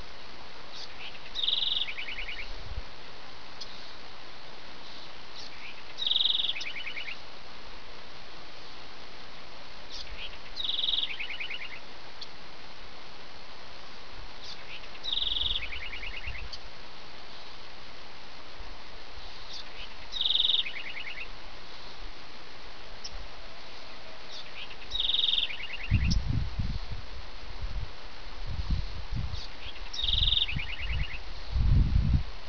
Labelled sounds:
House Wren (Troglodytes aedon)
- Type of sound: song
- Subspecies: musculus
- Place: Rio Bonito de Baixo - Nova Friburgo - RJ, Brazil
- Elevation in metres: 850
- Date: 2014-08-24 06:30